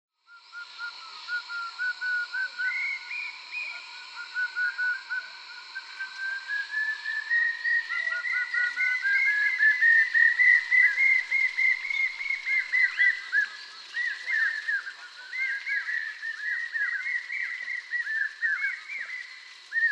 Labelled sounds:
Common Hawk-Cuckoo (Hierococcyx varius)
- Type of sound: call
- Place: Manas National Park, Assam, India
- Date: 2018-04-09 05:15